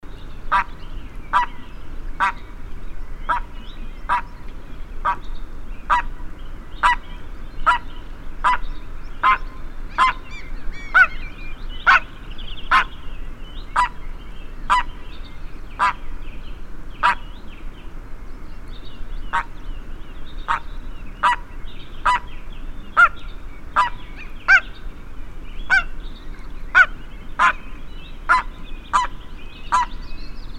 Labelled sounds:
Greylag Goose (Anser anser)
- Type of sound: call, flight call
- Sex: female, male
- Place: Dervaig, Argyll and Bute, Scotland, United Kingdom
- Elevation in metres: 0
- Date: 2009-04-27 20:11
- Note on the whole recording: Greylag goose soundscape ... parabolic ... contact calls then flight